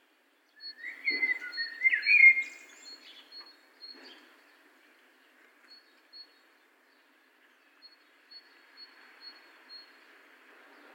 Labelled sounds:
Common Blackbird (Turdus merula)
- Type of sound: song